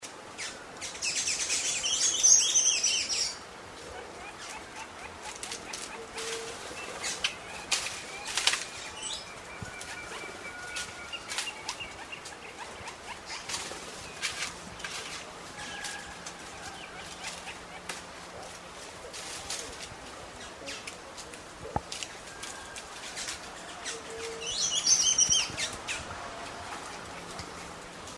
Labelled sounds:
Blue-grey Tanager (Thraupis episcopus)
- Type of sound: song
- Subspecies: quaesita
- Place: Malacatos, Loja, Ecuador
- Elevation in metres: 1500
- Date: 2013-07-11 10:30